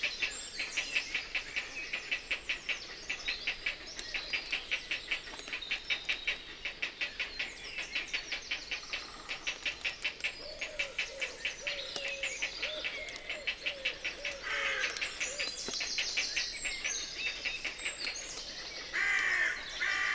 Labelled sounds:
Grey Heron (Ardea cinerea)